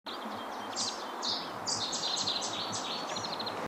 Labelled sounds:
Cetti's Warbler (Cettia cetti)
- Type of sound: song
- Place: paseo de san juan de aznalfarache, sevilla, andalucía, Spain
- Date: 2015-04-11